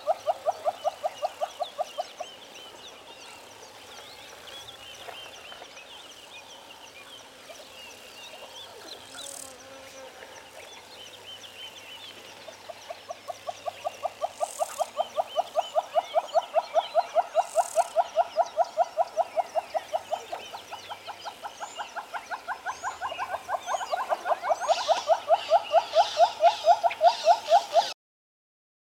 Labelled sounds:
Southern Yellow-billed Hornbill (Tockus leucomelas)
- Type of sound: duet